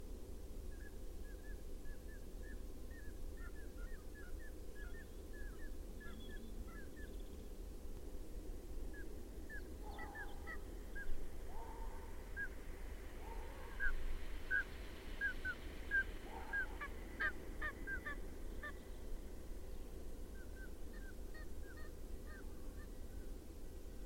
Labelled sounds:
Common Scoter (Melanitta nigra)
- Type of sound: nocturnal flight call
- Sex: female, male
- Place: Plouhinec, Morbihan, Bretagne, France
- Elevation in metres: 20
- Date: 2020-04-03 22:00
- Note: Night flight call / stereo parabolic microphone (4 x Primo EM172 + Sony PCM M10)